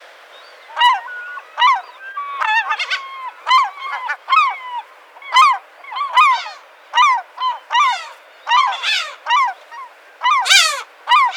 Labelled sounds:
Slaty-backed Gull (Larus schistisagus)
- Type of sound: call
- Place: Erimo-chō, Hokkaidō, Japan
- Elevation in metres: 0
- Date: 2015-07-05 08:30
- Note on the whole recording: The higher pitched bird is Slaty-backed gull, the more nasal sounding ones is Black-tailed gull